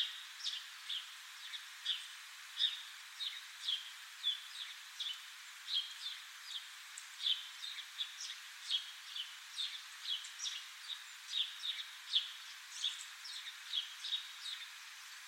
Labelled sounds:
House Sparrow (Passer domesticus)
- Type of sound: call